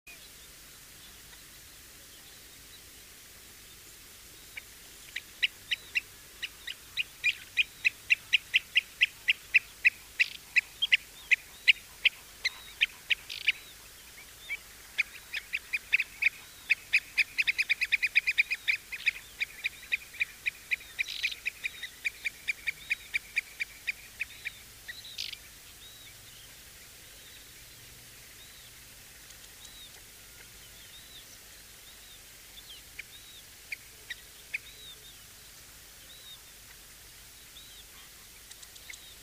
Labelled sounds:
Pied Avocet (Recurvirostra avosetta)
- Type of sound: call
- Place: salinas de bonanza, sanlúcar de barrameda, cádiz, andalucía, Spain
- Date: 2016-08-07